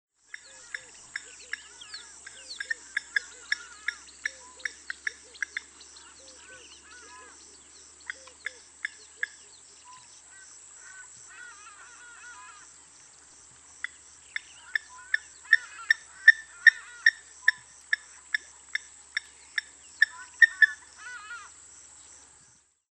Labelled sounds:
Blacksmith Lapwing (Vanellus armatus)
- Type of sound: call
- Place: Nylsvley Nature Reserve, Limpopo, South Africa
- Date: 2013-02-02 18:00